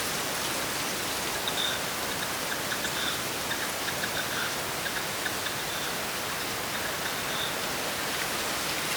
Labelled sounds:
Red-legged Partridge (Alectoris rufa)
- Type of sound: song
- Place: Tanoeiro, Castro Marim, Faro, Portugal
- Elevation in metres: 80
- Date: 2020-09-09 18:50